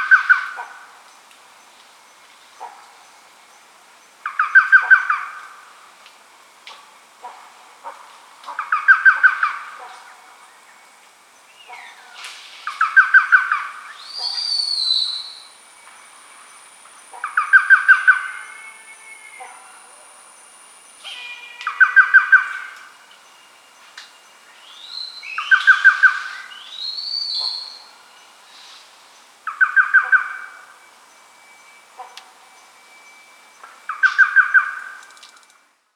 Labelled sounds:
Orange-breasted Trogon (Harpactes oreskios)
- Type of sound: song